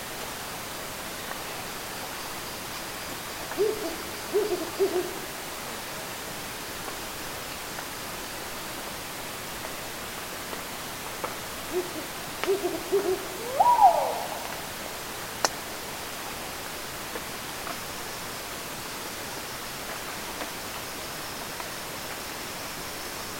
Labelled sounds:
African Wood Owl (Strix woodfordii)
- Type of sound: call